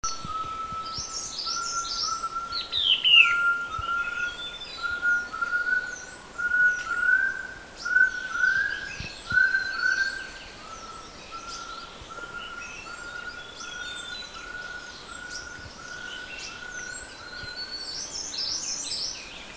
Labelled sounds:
Rufous-throated Partridge (Arborophila rufogularis)
- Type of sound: song
- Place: Sun Ju Viewpoint, Doi Lang, Thailand
- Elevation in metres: 2100
- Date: 2014-02-27 09:00